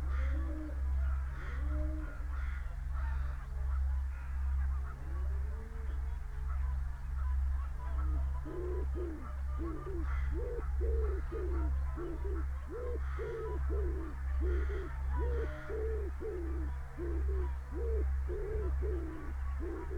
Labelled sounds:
Barnacle Goose (Branta leucopsis)